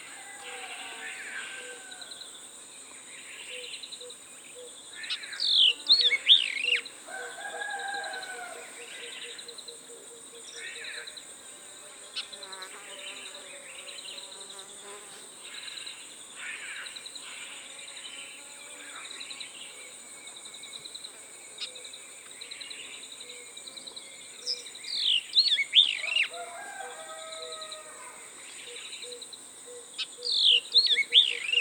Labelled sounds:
White-shouldered Black Tit (Melaniparus guineensis)
- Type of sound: song